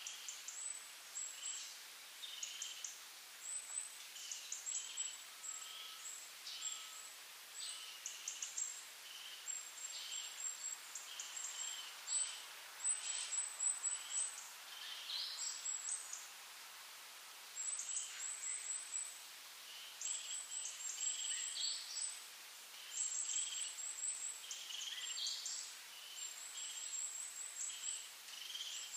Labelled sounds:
Common Firecrest (Regulus ignicapilla)